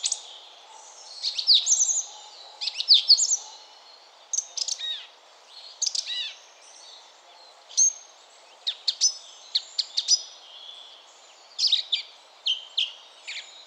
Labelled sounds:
Song Thrush (Turdus philomelos)
- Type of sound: song